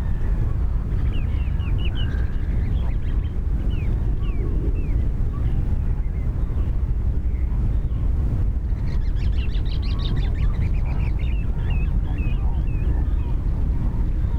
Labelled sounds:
Little Ringed Plover (Charadrius dubius)
- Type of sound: aberrant, alarm call
- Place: Mas d'Agon, Camargue, France
- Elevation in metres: 0
- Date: 2023-07-25 09:00